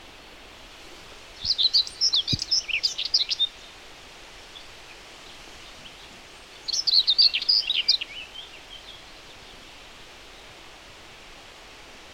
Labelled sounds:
Common Whitethroat (Curruca communis)
- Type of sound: song
- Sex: male
- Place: Arrondissement de Poitiers (near Saint-Martin-la-Pallu), Vienne, Nouvelle-Aquitaine, France
- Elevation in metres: 80
- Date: 2021-05-12 12:00